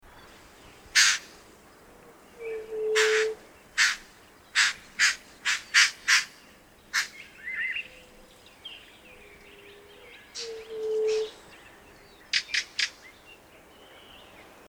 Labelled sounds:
Long-billed Thrasher (Toxostoma longirostre)
- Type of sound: call
- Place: Laguna Atascosa NWR, Cameron Co., Texas, United States
- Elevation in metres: 0
- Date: 2012-04-17 07:05
- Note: natural vocalization; quiet, harsh calls from a bird near the ground in dense thorn forest